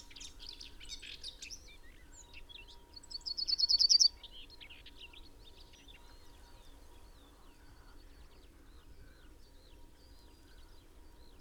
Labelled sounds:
Yellowhammer (Emberiza citrinella)
- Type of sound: song